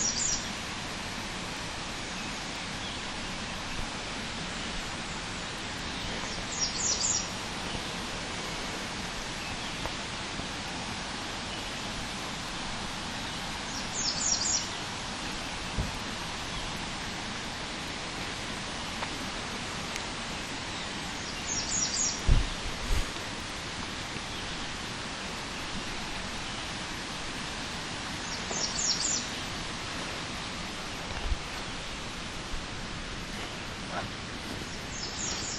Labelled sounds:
American Redstart (Setophaga ruticilla)
- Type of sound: song